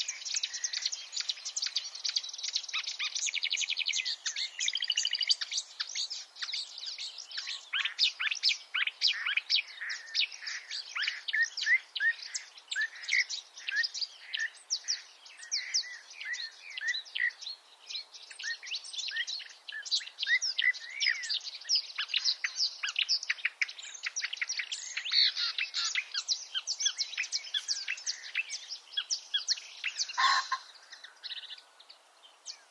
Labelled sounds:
Marsh Warbler (Acrocephalus palustris)
- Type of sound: song